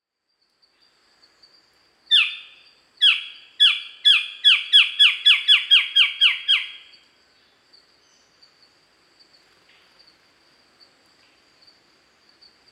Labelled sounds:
Yellow-spotted Honeyeater (Meliphaga notata)
- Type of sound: song
- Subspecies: notata
- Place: Old Coen Track, Iron Range National Park, Queensland, Australia
- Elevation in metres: 40
- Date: 2018-09-28 16:30
- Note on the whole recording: Three slightly different song versions in this cut